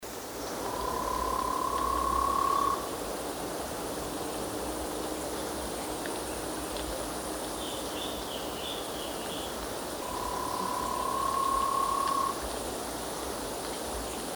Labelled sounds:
White-breasted Tapaculo (Eleoscytalopus indigoticus)
- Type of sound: song
- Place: Itatiaia National Park - highlands, Brazil
- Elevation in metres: 1300
- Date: 1997-12-28